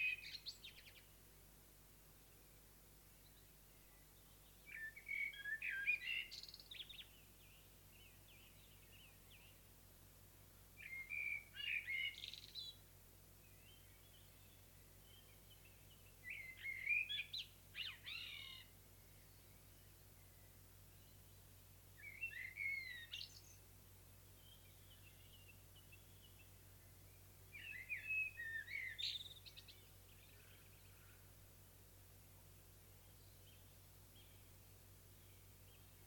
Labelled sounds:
Common Blackbird (Turdus merula)
- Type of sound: dawn song